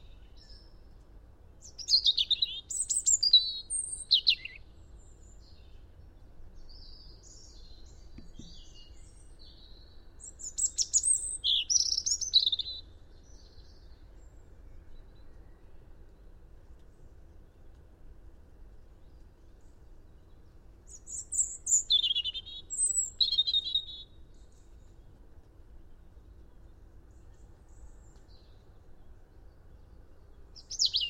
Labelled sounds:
European Robin (Erithacus rubecula)
- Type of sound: song